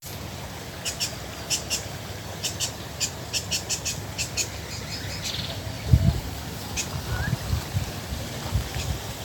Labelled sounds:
White-gaped Honeyeater (Stomiopera unicolor)
- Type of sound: call
- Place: Charles Darwin University, Darwin Municipality, Northern Territory, Australia
- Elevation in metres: 10
- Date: 2021-05-03 17:32
- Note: scolding calls